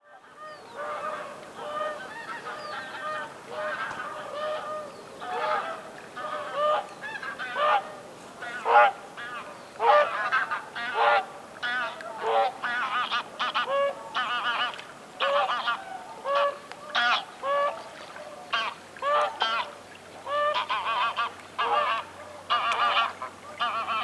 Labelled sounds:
Greylag Goose (Anser anser)
- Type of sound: call
- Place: Kallvik, Helsinki, Uusimaa, Finland
- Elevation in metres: 0
- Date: 2022-03-20 07:10
- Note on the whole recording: Flight calls from a pair